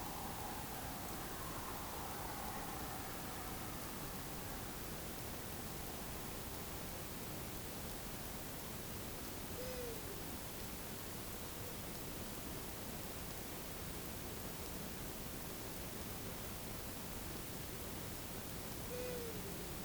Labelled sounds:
Long-eared Owl (Asio otus)
- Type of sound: song